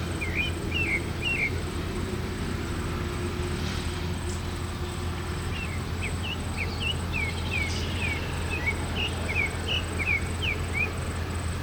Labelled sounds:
African Thrush (Turdus pelios)
- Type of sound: song